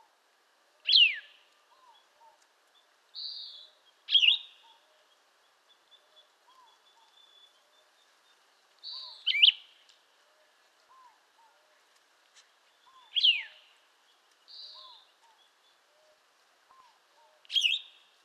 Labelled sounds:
Western Wood Pewee (Contopus sordidulus)